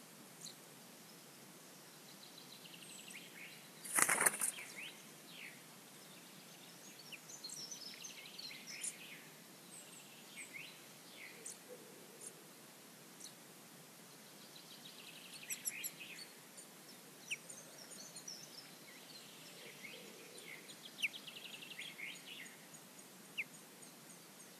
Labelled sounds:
Common Wood Pigeon (Columba palumbus)